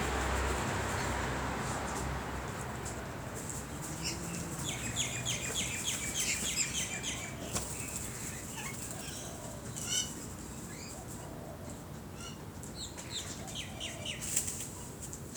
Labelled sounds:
Australian White Ibis (Threskiornis molucca)
- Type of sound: call